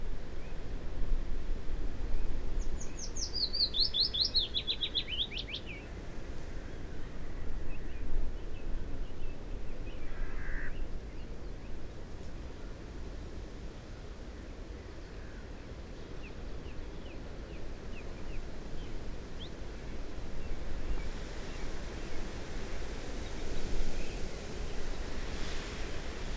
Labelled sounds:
Willow Warbler (Phylloscopus trochilus)
- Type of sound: song
- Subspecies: trochilus
- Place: Mendip District, (near Westhay), Somerset, England, United Kingdom
- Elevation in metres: 0
- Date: 2019-04-26 20:34